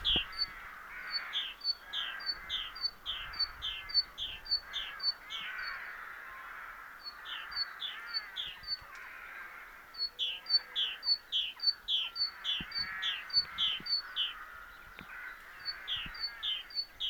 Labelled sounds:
Great Tit (Parus major)
- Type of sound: song
- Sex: male
- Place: Great Britain (near Woodeaton), Oxfordshire, England, United Kingdom
- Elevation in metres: 70
- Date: 2021-03-06 11:33
- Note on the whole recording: Comments: None. Recording modifications: No edits. Recorded using Olympus LS-P1. Habitat (inc. vegetation and level): Footpath surrounded by hedgerows with adjacent farms. Bird in a short (<3 m) tree. Behaviour: Bird singing while moving in the canopy. Finishing the song upon taking off and flying away. Sex (with ID cues): Male, verified by good view of a long and wide black stripe on the belly. Weather and other conditions: Sunny morning. Comments on other birds: Rookery sounds in the background